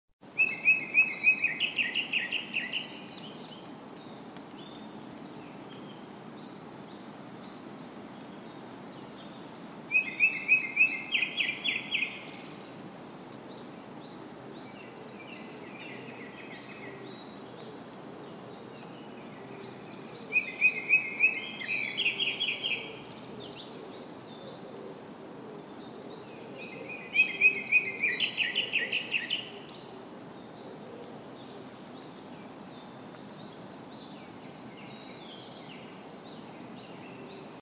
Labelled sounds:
Japanese Thrush (Turdus cardis)
- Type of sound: song
- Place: Azumino, Nagano, Japan
- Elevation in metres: 550
- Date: 2014-07-04 08:00